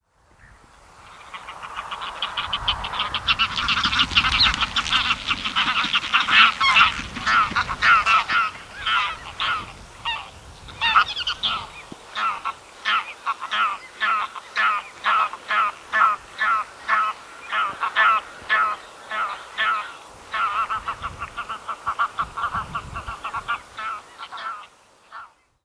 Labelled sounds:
Greylag Goose (Anser anser)
- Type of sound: flight call
- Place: Levanger, Levanger, Nord-Trøndelag, Norway
- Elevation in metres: 20
- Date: 2015-04-20 20:00